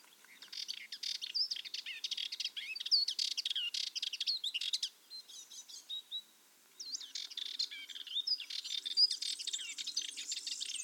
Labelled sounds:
Sardinian Warbler (Curruca melanocephala)
- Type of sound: song
- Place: Opoul-Périllos, Pyrénées-Orientales, Occitanie, France
- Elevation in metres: 360
- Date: 2021-05-24 08:00